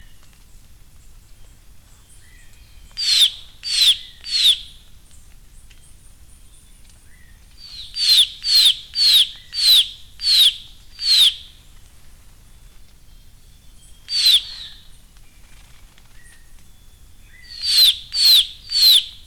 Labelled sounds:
Turquoise Jay (Cyanolyca turcosa)
- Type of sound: call
- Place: Huacamayos ridge, Napo, Ecuador
- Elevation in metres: 2000
- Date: 2006-02-13 06:30
- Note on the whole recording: ID certainty 100%. (Archiv. tape 191 side A track 44 seq. B)